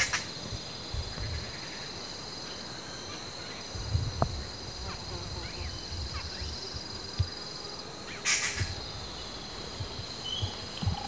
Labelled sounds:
Band-backed Wren (Campylorhynchus zonatus)
- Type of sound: song